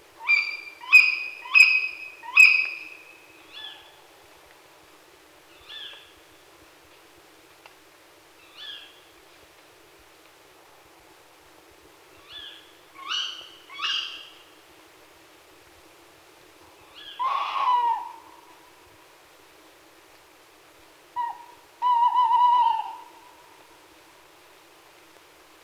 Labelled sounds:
Tawny Owl (Strix aluco)